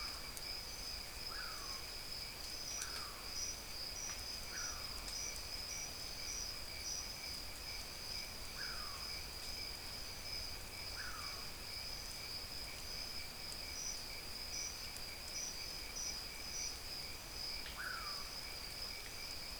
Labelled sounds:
Ocellated Poorwill (Nyctiphrynus ocellatus)
- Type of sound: song